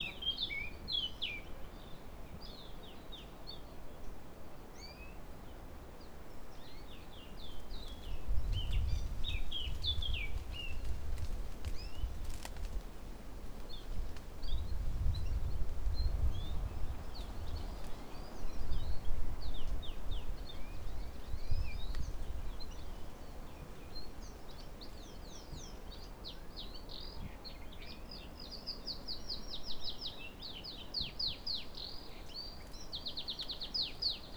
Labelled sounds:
Eurasian Blackcap (Sylvia atricapilla)
- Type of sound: song
- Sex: male
- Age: adult
- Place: Santo António, Portugal
- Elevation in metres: 20
- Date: 2023-03-25 11:56